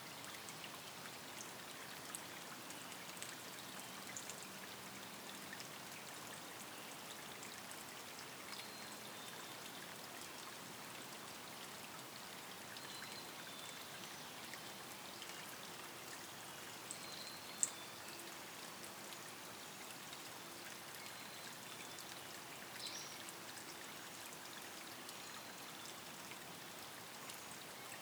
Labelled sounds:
Acadian Flycatcher (Empidonax virescens)
- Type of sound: song